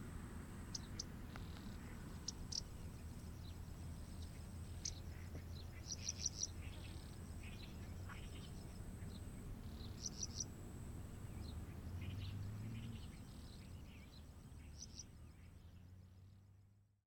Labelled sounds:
Delicate Prinia (Prinia lepida)
- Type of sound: song